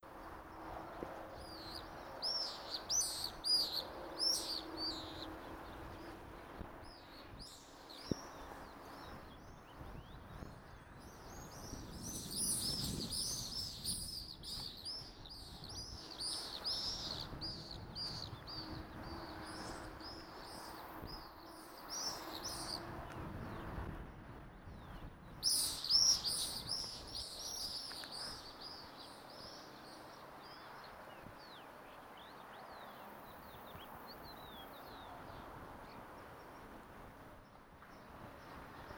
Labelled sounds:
Pallid Swift (Apus pallidus)
- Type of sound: call, flight call
- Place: Arrondissement de Narbonne (near Leucate), Aude, Occitanie, France
- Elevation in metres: 20
- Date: 2022-06-21 11:30